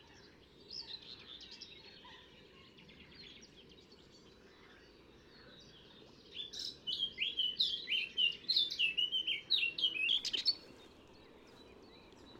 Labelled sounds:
Common Whitethroat (Curruca communis)
- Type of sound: song